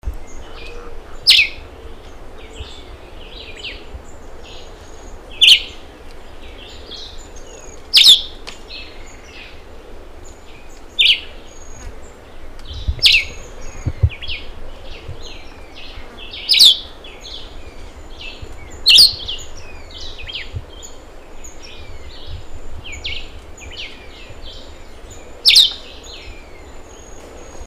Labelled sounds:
Noronha Vireo (Vireo gracilirostris)
- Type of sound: song
- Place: Arquipelago de Fernando de Noronha, Pernambuco, Brazil
- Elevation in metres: 70
- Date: 2013-06-29 13:00